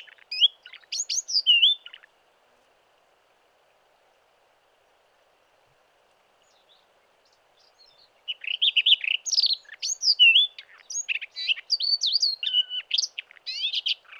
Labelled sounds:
Siberian Rubythroat (Calliope calliope)
- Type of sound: song